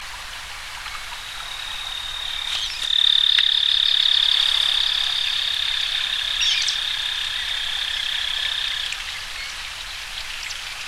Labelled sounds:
Paramo Tapaculo (Scytalopus opacus)
- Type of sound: song
- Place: Papallacta pass, Pichincha, Ecuador
- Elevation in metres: 3000
- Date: 2006-02-12 09:00
- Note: ID certainty 100%. (Archiv. tape 191 side A track 8 seq. B)